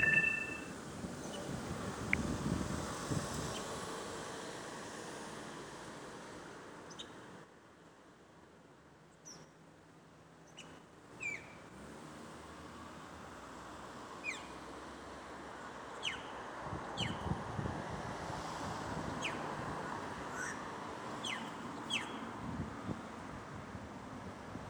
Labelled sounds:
Australasian Figbird (Sphecotheres vieilloti)
- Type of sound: song